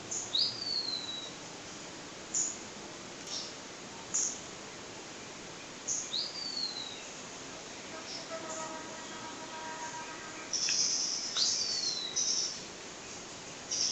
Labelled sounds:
Cuban Pewee (Contopus caribaeus)
- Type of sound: song
- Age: adult
- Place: Finca La Chata, Boyeros, Cuba
- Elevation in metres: 60
- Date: 2019-10-14 13:18
- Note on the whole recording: Recorded with Voice Recorder Pro 7; using a iPhone 6S smartphone. Edited in Audacity 2.3.3.1 GNU/Linux version (Only trimmed & normalized to -3 dB)